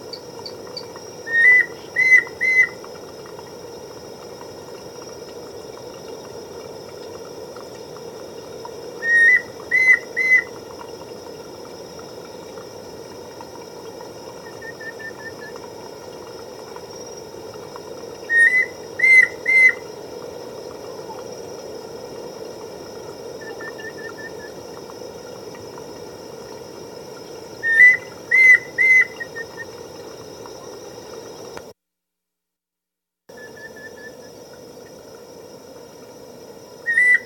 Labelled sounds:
White-bellied Antpitta (Grallaria hypoleuca)